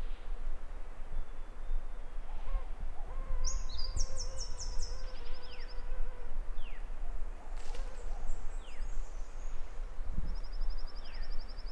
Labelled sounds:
Mistletoebird (Dicaeum hirundinaceum)
- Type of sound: song